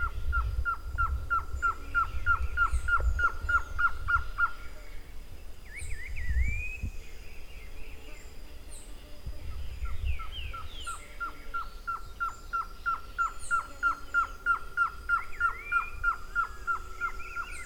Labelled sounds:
Surucua Trogon (Trogon surrucura)
- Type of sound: song